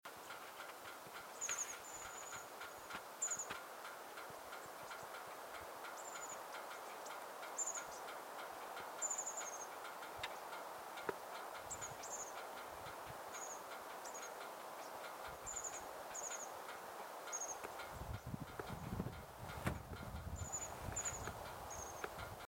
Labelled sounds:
American Bushtit (Psaltriparus minimus)
- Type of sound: call
- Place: Lukachukai, Apache County, Arizona, United States
- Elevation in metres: 2300
- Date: 2018-01-01 11:00
- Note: Ponderosa pine forest, some spruce. Canyon open. Sat in car and recorded birds foraging in shrubs just off the road. About 15 birds total